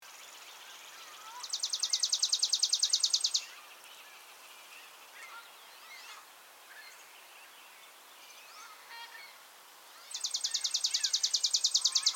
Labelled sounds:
Chipping Sparrow (Spizella passerina)
- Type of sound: song
- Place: Powderhorn Park, Minneapolis, Hennepin, Minnesota, United States
- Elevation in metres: 260
- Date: 2013-04-26 06:34
- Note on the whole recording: Individual #2 recorded today. Singing from a Basswood in an urban park. Two segments separated by a couple of minutes. Individual #1 (XC131638) audible in background. Filtered low frequencies for urban noise. Recorded with Olympus LS-10S